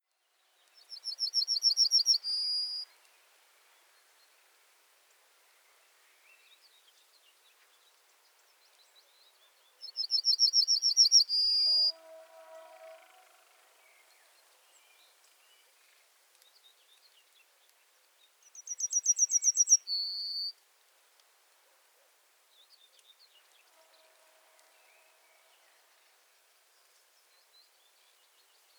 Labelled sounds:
Yellowhammer (Emberiza citrinella)
- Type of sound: song
- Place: Tychy Mąkołowiec Kolibrów (near Tychy), Tychy, śląskie, Poland
- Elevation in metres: 260
- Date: 2020-05-05 17:39